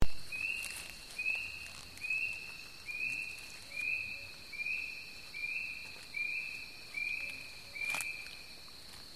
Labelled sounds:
Rusty-breasted Cuckoo (Cacomantis sepulcralis)
- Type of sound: song
- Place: Sesok, West Manggarai, East Nusa Tenggara, Indonesia
- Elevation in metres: 1200
- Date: 2013-05-08 14:00